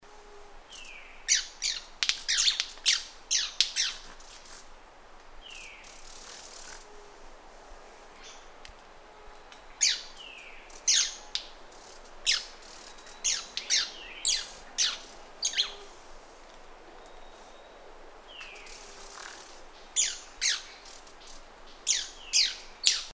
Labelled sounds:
White-bearded Manakin (Manacus manacus)
- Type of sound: canto/tamborilar
- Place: Mata do Pau Ferro, Areia-PB, Paraíba, Brazil
- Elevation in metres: 565
- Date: 2014-09-27 07:00
- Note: remarks:Estourou; habitat:Mata Atlântica; recorder:Sony PCM-M10; microphone:Sennheiser ME-066; volume setting:5.5; weather:Ensolarado